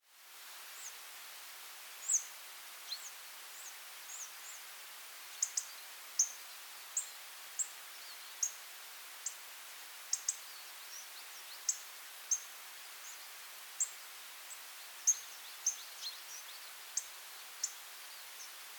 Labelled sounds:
Hawfinch (Coccothraustes coccothraustes)
- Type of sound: call, flight call, song
- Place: Verrayes, Valle d'Aosta, Valle d'Aosta, Italy
- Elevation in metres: 1800
- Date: 2021-03-02 09:25